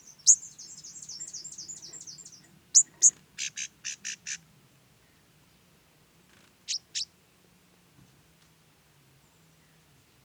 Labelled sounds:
Brown Thornbill (Acanthiza pusilla)
- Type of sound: call